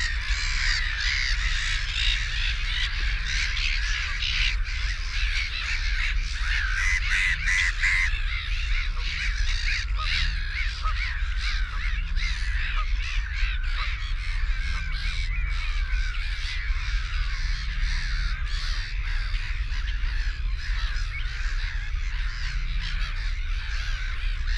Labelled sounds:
Black-headed Gull (Chroicocephalus ridibundus)